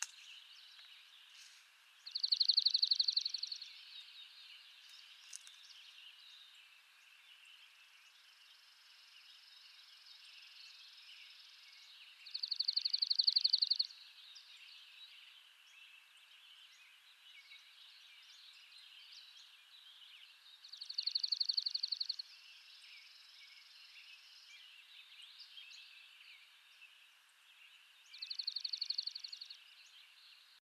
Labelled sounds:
Dark-eyed Junco (Junco hyemalis)
- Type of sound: song